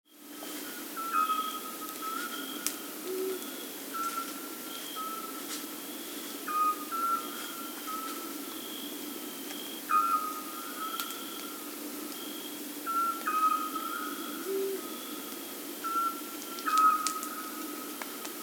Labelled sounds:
Eurasian Scops Owl (Otus scops)
- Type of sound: song
- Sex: male
- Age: adult
- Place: Otok Ciovo, Općina Trogir, Split-Dalmatia County, Croatia
- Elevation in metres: 200
- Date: 2022-08-26 03:00
- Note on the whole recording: 4 males